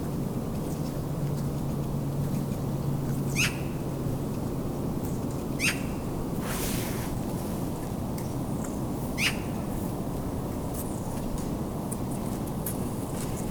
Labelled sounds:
Eurasian Magpie (Pica pica)
- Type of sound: call